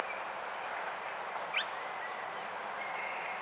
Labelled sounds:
Spotted Crake (Porzana porzana)
- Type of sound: nocturnal flight call
- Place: Châlons-en-Champagne, Marne, Grand Est, France
- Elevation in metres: 80
- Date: 2021-04-04 06:00